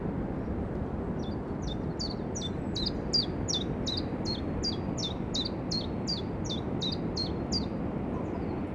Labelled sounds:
Common Chiffchaff (Phylloscopus collybita)
- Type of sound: song
- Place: Mykolaiv, Mykolaivs'kyi district, L'vivs'ka oblast, Ukraine
- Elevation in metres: 280
- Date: 2023-03-26 15:30